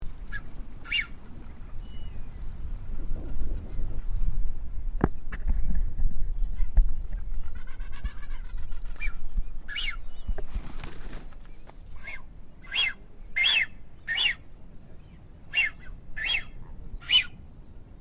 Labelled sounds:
Nazca Booby (Sula granti)
- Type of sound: call
- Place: Isla Genovesa (upland tourist trail), Galapagos, Ecuador
- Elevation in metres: 10
- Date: 2011-04-05 09:07
- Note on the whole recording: Wheezy calls from a bird in its nesting ground. Nest located on ground very near trail, where bird stands and stares at passersby. Some handling noise near beginning of cut, but quality improves dramatically after that